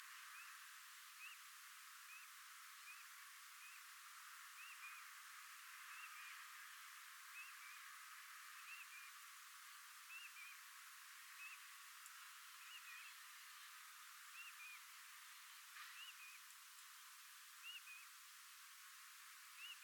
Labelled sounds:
Bar-tailed Godwit (Limosa lapponica)
- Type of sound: nocturnal flight call
- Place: Topsham, Devon, England, United Kingdom
- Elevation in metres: 10
- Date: 2021-07-17 23:30